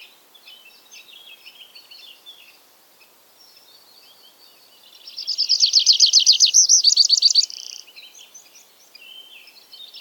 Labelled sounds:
Tree Pipit (Anthus trivialis)
- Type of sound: song